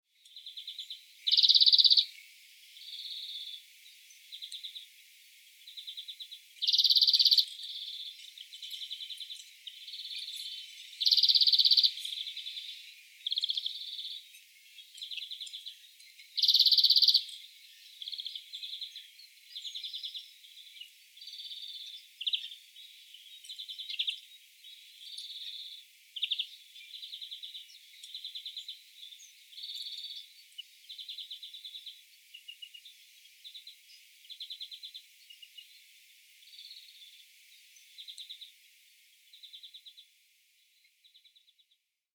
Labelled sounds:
European Greenfinch (Chloris chloris)
- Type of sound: flight call, song
- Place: Buytenpark west, Zoetermeer, ZH, Netherlands
- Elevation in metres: -5
- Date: 2014-03-13 10:15